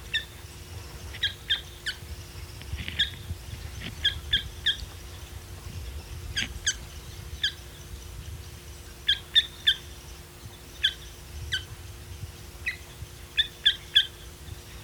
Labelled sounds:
Zimmer's Tapaculo (Scytalopus zimmeri)
- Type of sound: call